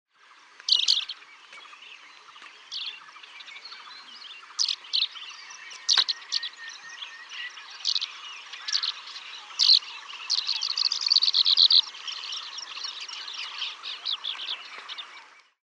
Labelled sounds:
Sand Lark (Alaudala raytal)